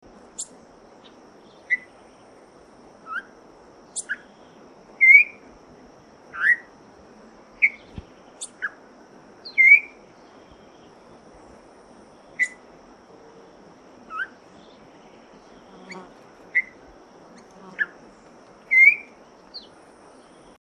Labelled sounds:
Black-striped Sparrow (Arremonops conirostris)
- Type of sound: song
- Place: Costa Rica Finca Daniel, Costa Rica
- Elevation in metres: 600
- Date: 2002-07-20